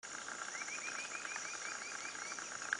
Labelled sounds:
Grey-hooded Attila (Attila rufus)
- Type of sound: call
- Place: Bairro do Guaraú, Peruíbe-SP, Brazil
- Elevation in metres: 0
- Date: 2008-01-18 08:33